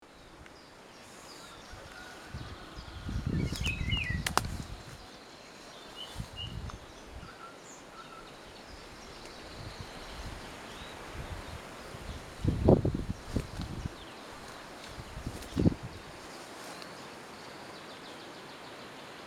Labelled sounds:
Eurasian Golden Oriole (Oriolus oriolus)
- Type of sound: call, song
- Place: Toky, Pidvolochys'kyi district, Ternopil's'ka oblast, Ukraine
- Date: 2017-05-14 11:15